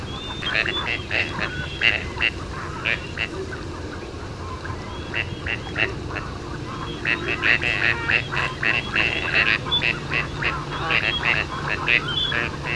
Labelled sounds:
Gadwall (Mareca strepera)
- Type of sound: call
- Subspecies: strepera
- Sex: female, male
- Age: adult
- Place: Benschop, Montfoort, Utrecht, Netherlands
- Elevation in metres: 0
- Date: 2021-01-16 08:40
- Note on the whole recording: During courship displays